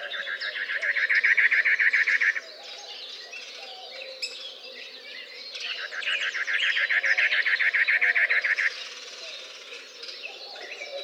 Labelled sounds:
Cactus Wren (Campylorhynchus brunneicapillus)
- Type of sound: song